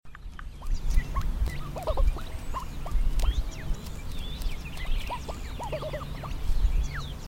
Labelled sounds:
Cape Spurfowl (Pternistis capensis)
- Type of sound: Sound made while feeding with heads close together
- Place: Cape Town, Cape Town, Western Cape, South Africa
- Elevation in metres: 30
- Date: 2015-10-08 10:30